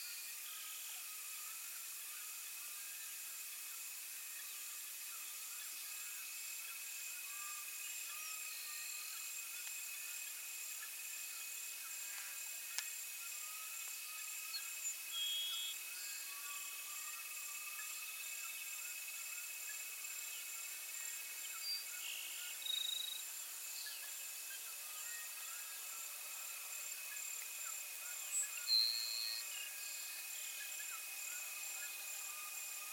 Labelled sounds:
Grassland Sparrow (Ammodramus humeralis)
- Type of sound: song